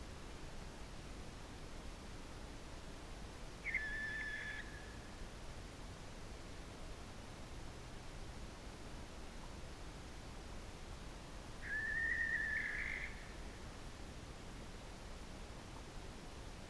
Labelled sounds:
Western Barn Owl (Tyto alba)
- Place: Tjele, Viborg Municipality, Central Denmark Region, Denmark
- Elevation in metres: 10
- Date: 2021-08-13 01:00